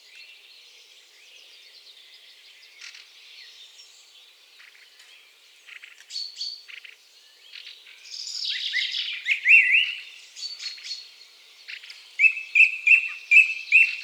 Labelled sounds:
Fieldfare (Turdus pilaris)
- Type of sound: flight call